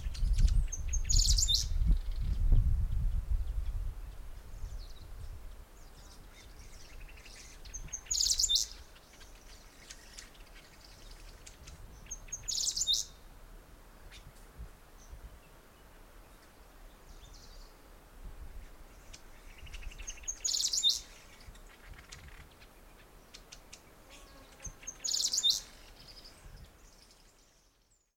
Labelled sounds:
Cinnamon-breasted Bunting (Emberiza tahapisi)
- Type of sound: song